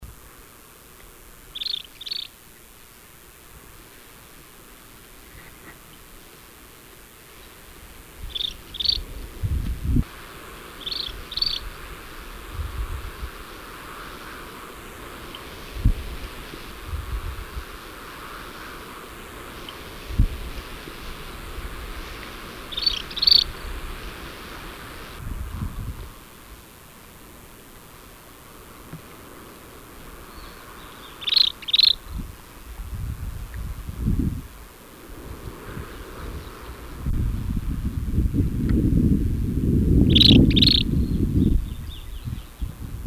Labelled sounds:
Streak-backed Canastero (Asthenes wyatti)
- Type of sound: song
- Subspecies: azuay
- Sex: male
- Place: Zamora-Chinchipe: near Bestión, Ecuador
- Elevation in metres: 3075
- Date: 1992-11-01